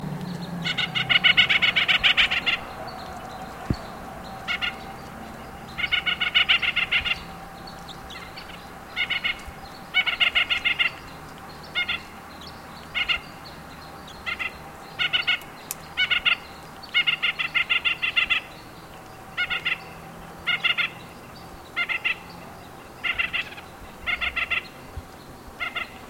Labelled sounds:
White-breasted Nuthatch (Sitta carolinensis)
- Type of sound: song
- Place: Arcadia Campground, Pinalenos, Graham County, Arizona, United States
- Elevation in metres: 2000
- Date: 2017-01-07 12:12
- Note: Rocky Mountain white-breasted nuthatch, presumably nelsoni. Type 6 red crossbills were in the area and their flight calls are audible in the background of the recording 7.9, 8.1, 12.4, and 14.1 seconds in. Habitat: north-facing slope with multiple pine species, oaks, and alders. Equipment: Sony PCM-M10 and a Sennheiser ME67. The file was trimmed on both ends